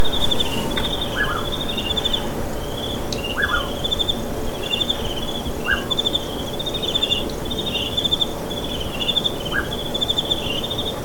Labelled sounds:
Common Poorwill (Phalaenoptilus nuttallii)
- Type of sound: flight call
- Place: East Loma Alta Drive, Altadena, Los Angeles County, California, United States
- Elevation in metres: 460
- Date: 2018-03-27 23:39
- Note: Uncommon calls recorded by a bird in a patch of chaparral at the edge of a suburban neighborhood. The last call on the recording is a regular flight call but the first three are not: Among hundreds of common poorwills that I've heard in the last 20 years, this is the first time I recall hearing this sound. The calls lasted about 30 seconds but I was able to grab some gear, turn it on, and rush to the door to get a recording of only the last three. Equipment: Sony PCM-M10 recorder and a Sennheiser ME67 microphone. Edits: trimmed and normalized to -3 db. Recorded at a range of about 15 meters